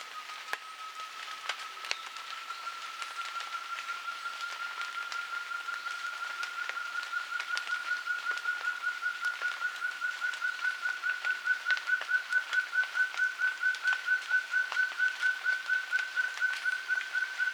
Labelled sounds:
Schwartz's Antthrush (Chamaeza turdina)
- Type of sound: song